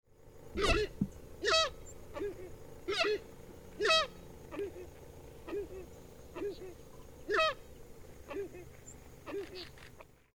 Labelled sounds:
Horned Screamer (Anhima cornuta)
- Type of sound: song
- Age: adult
- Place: Lagoa de Juturnaíba, Silva Jardim, Rio de Janeiro, Brazil
- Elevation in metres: 20
- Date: 2020-09-06 09:29